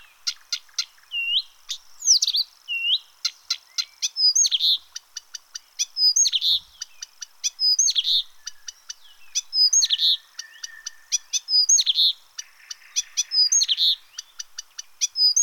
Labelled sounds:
Blyth's Reed Warbler (Acrocephalus dumetorum)